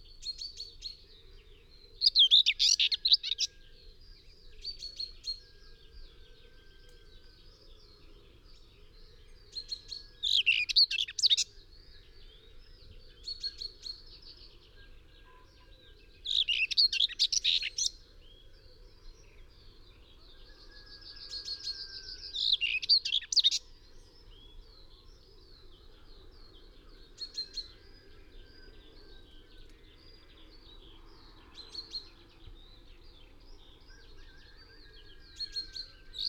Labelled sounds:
Common Whitethroat (Curruca communis)
- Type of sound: song